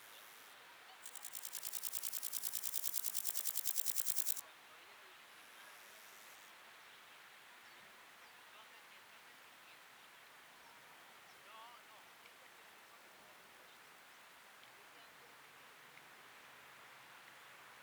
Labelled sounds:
French Grasshopper (Chorthippus saulcyi)
- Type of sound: calling song